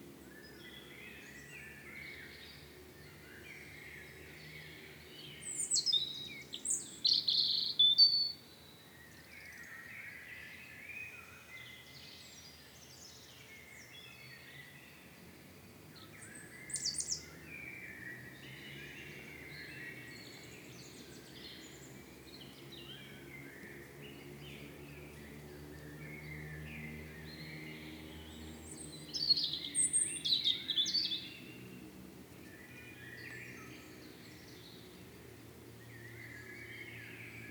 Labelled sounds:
European Robin (Erithacus rubecula)
- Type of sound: song